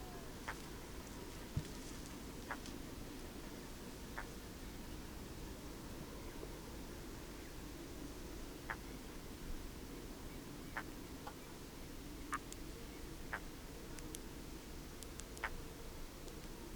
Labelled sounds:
Willow Ptarmigan (Lagopus lagopus)